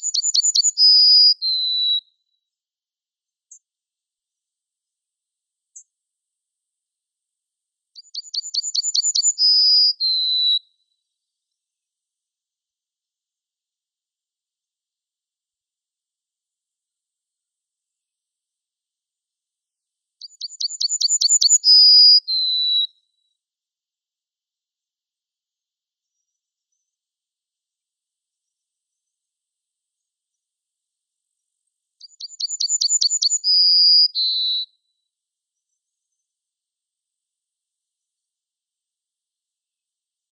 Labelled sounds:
Yellowhammer (Emberiza citrinella)
- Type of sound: song